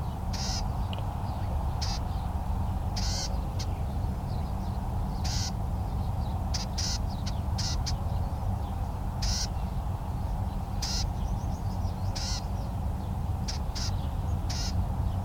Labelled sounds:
Menetries's Warbler (Curruca mystacea)
- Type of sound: alarm call